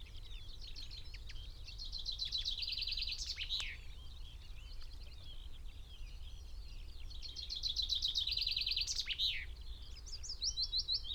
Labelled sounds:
Willow Warbler (Phylloscopus trochilus)
- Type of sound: song